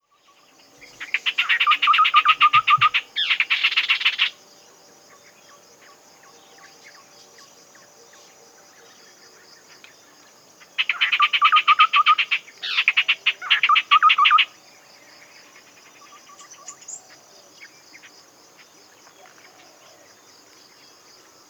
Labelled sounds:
Bold-striped Tit-Babbler (Mixornis bornensis)
- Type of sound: call, song
- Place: Sabah Tea Gardens, Ranau, Sabah, Malaysia
- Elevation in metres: 460
- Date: 2017-12-26 08:22
- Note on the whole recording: Groups of birds foraging within the tea bushes calling to each other